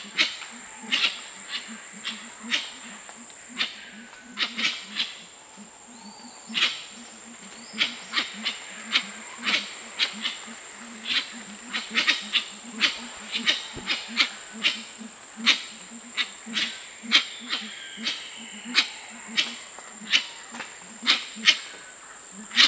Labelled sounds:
Grey-winged Trumpeter (Psophia crepitans)